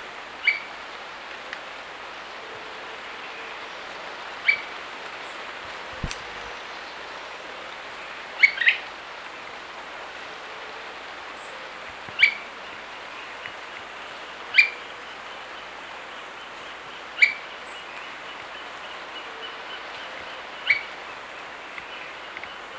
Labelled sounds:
Brown-crested Flycatcher (Myiarchus tyrannulus)
- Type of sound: call